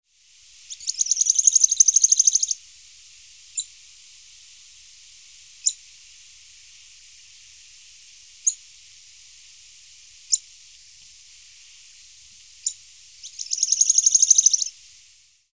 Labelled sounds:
Sharp-billed Canastero (Asthenes pyrrholeuca)
- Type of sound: song
- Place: Argentina PN Lago Puelo, Chubut, Argentina